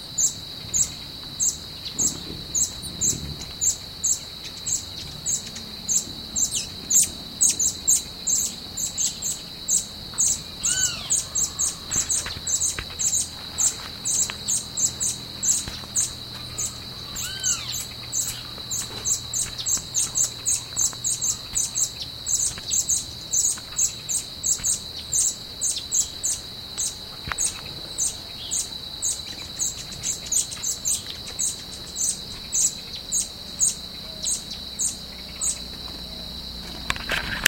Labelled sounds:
Planalto Hermit (Phaethornis pretrei)
- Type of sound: song